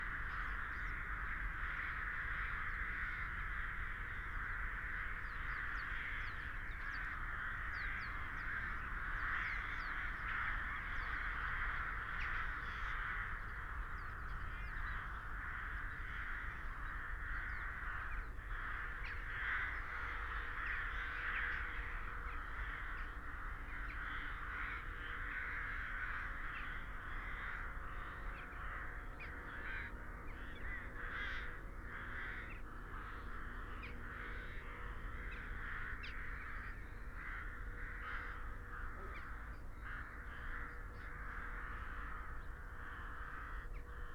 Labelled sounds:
Rook (Corvus frugilegus)
- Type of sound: call, flight call
- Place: Ryedale District (near Helperthorpe), North Yorkshire, England, United Kingdom
- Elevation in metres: 90
- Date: 2016-01-04 08:40
- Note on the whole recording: Rook calls ... not filtered ... parabolic ... background noise ... flock calls